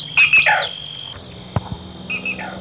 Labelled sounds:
Black Rail (Laterallus jamaicensis)
- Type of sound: call
- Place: United States John Martin Res., CO, United States